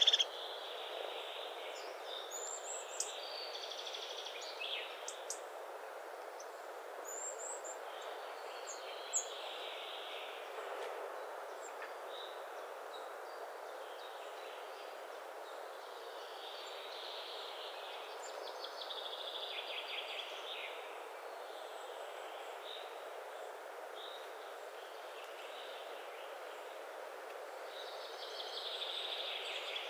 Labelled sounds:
European Crested Tit (Lophophanes cristatus)